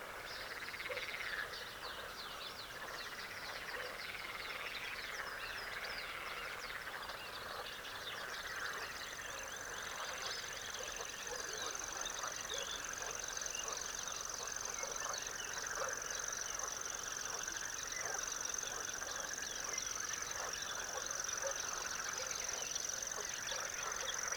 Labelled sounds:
Common Grasshopper Warbler (Locustella naevia)
- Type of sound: song